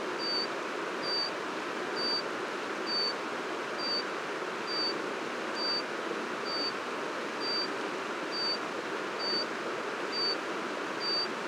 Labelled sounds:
Plumbeous Water Redstart (Phoenicurus fuliginosus)
- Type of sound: call